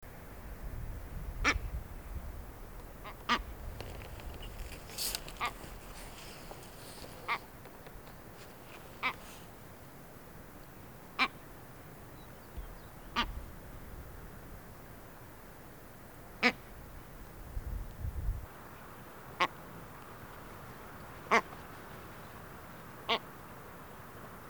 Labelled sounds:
Great Skua (Stercorarius skua)
- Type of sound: alarm call, flight call
- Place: East, Iceland
- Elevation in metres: 0
- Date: 1996-06-22
- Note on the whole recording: Call at nest